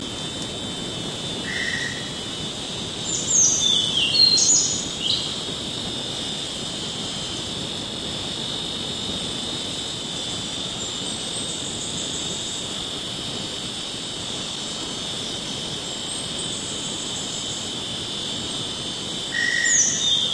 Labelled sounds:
Ratchet-tailed Treepie (Temnurus temnurus)
- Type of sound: call
- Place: Cuc Phuong NP, Vietnam